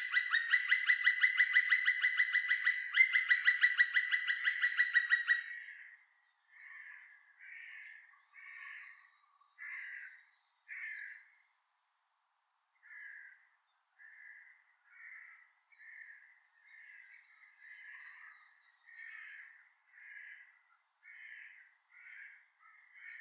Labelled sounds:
Black Woodpecker (Dryocopus martius)
- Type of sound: song